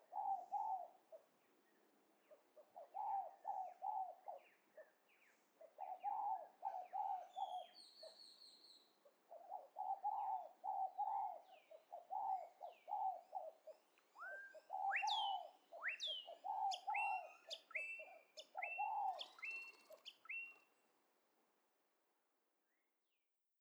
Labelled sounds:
Inca Dove (Columbina inca)
- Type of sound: call